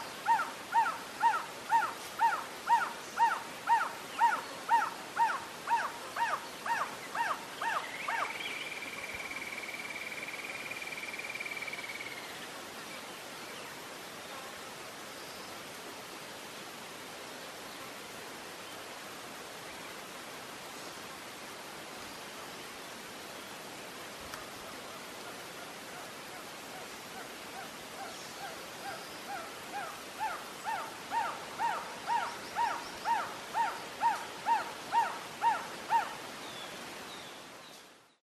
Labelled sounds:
Ecuadorian Trogon (Trogon mesurus)
- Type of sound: song